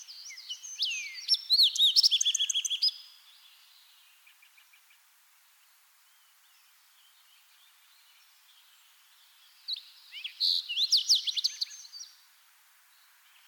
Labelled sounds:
Thick-billed Fox Sparrow (Passerella megarhyncha)
- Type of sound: song